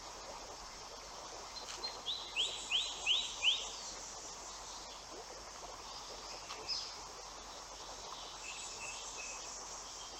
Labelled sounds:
Lesser Cuckooshrike (Lalage fimbriata)